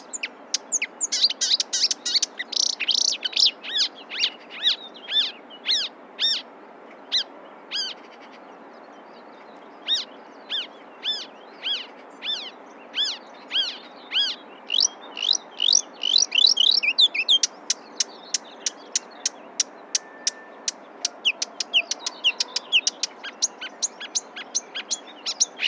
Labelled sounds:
Marsh Warbler (Acrocephalus palustris)
- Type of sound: song